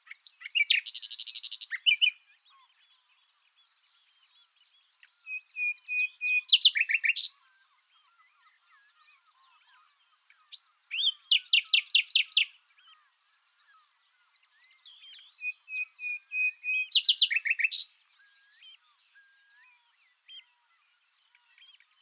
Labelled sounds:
Common Nightingale (Luscinia megarhynchos)
- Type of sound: song